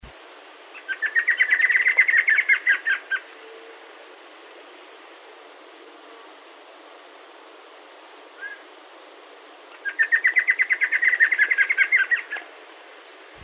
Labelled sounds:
Large-billed Antwren (Herpsilochmus longirostris)
- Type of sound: song
- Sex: female, male
- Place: Patrocínio, Minas Gerais State, Brazil
- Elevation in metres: 950
- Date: 2011-03-08 15:30